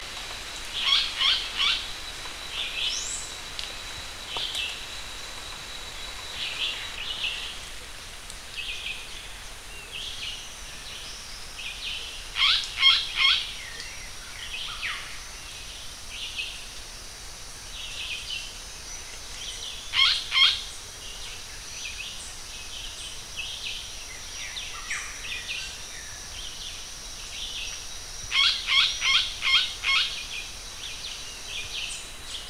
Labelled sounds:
Pale-bellied Tyrant-Manakin (Neopelma pallescens)
- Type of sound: song
- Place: Crasto forest, Sergipe, Brazil
- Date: 2004-02-03 09:15
- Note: ID certainty 100%. (Archiv. tape 306 side A track 33 seq. A)